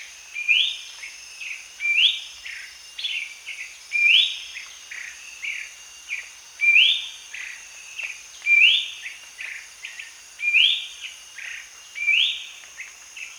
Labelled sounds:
Ferruginous Babbler (Pellorneum bicolor)
- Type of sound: song